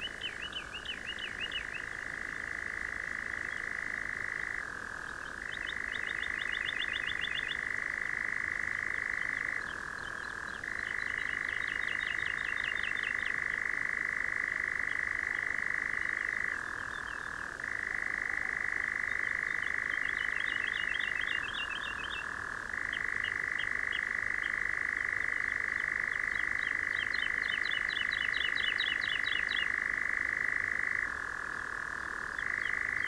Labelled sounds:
European Nightjar (Caprimulgus europaeus)
- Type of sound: song